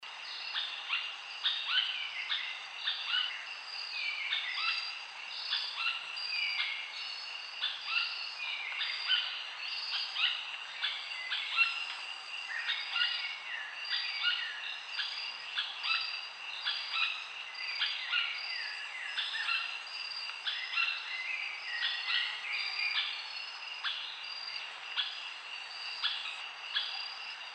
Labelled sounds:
Pernambuco Foliage-gleaner (Automolus lammi)
- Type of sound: call
- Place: Fazenda Pedra Branca, Estação Ecológica de Murici, Murici, Alagoas, Brazil
- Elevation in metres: 420
- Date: 2017-09-05 16:50
- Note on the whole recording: DCB 736-8A